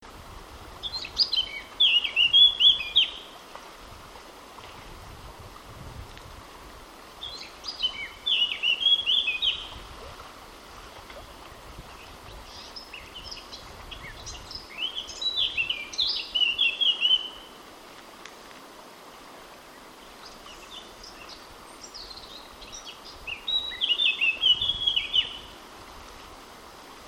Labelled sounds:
Eurasian Blackcap (Sylvia atricapilla)
- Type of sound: song
- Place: Campo do Gerês, Terras de Bouro, Braga, Portugal
- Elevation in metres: 650
- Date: 2017-08-01 19:00